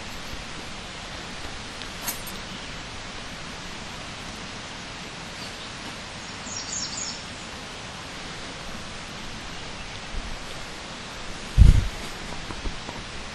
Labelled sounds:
American Redstart (Setophaga ruticilla)
- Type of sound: song